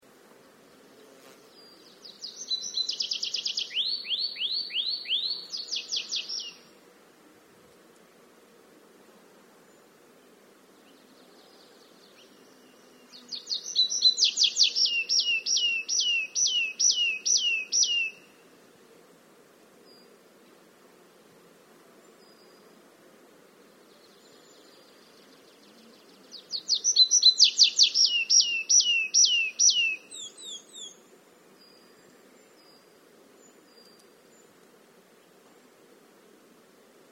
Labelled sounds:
Tree Pipit (Anthus trivialis)
- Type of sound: song
- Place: Tornolo, Provincia di Parma, Liguria, Italy
- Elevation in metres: 1000
- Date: 2016-07-06 18:00